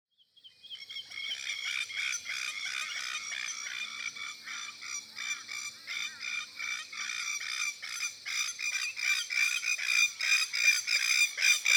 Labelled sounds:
Masked Lapwing (Vanellus miles)
- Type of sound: call
- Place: Georgetown, Etheridge Shire, Queensland, Australia
- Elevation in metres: 260
- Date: 2022-02-01 08:00